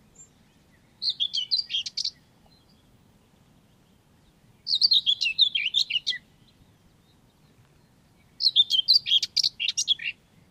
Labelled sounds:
Common Whitethroat (Curruca communis)
- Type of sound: song